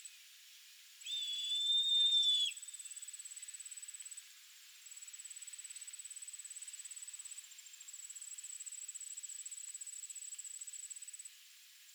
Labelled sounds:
Swainson's Hawk (Buteo swainsoni)
- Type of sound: call